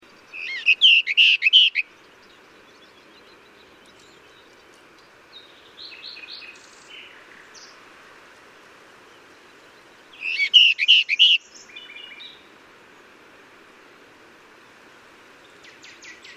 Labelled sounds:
Western Orphean Warbler (Curruca hortensis)
- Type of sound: song
- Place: Plans de la Vinya nova, Collbató, Catalunya, Spain
- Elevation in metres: 440
- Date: 2015-05-16 07:03